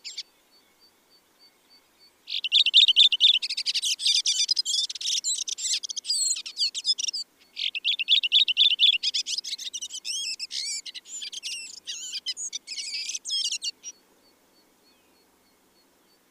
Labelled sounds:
Redwing (Turdus iliacus)
- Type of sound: song